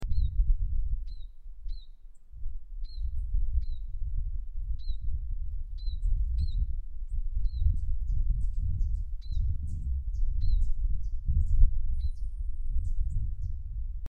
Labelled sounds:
Timberline Wren (Thryorchilus browni)
- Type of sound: call
- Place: Volcan Baru Summit Road, Panama
- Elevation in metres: 3000
- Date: 2010-12-17 11:30